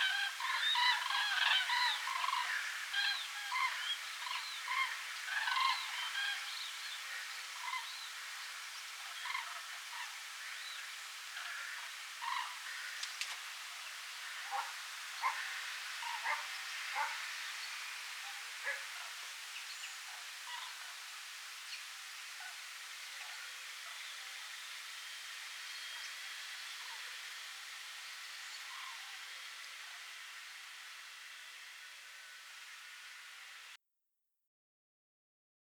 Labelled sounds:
Common Crane (Grus grus)